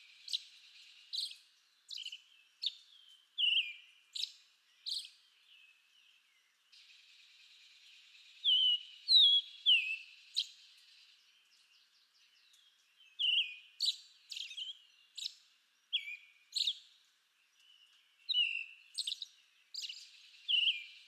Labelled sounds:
American Robin (Turdus migratorius)
- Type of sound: song